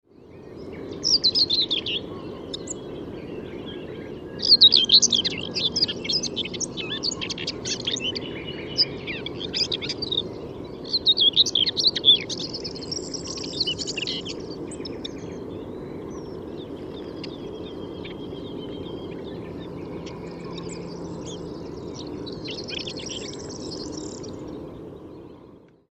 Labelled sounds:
Common Whitethroat (Sylvia communis)
- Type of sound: song
- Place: Kirschgartshausen, Mannheim, Germany
- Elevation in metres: 97
- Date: 2011-04-17 6:50